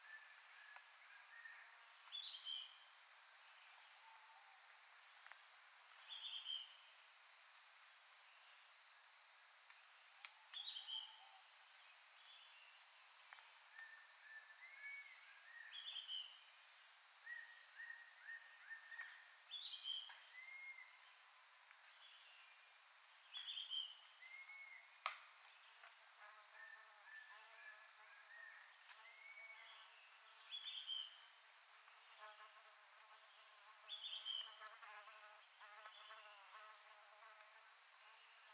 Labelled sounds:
Tiny Tyrant-Manakin (Tyranneutes virescens)
- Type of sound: song
- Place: Saul, St Laurent Du Maroni, French Guiana
- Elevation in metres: 210
- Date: 2012-09-13 08:36
- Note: Distance to mic. 10m. Track to Crique Limonade, c.2km S of airstrip. Different individual to XC114301